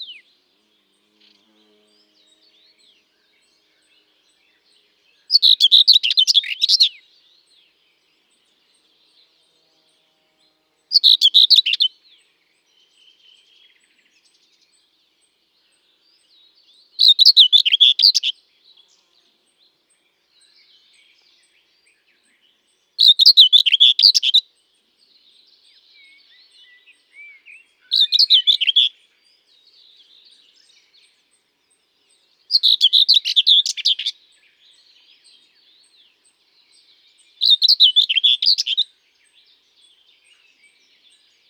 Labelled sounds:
Common Whitethroat (Curruca communis)
- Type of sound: song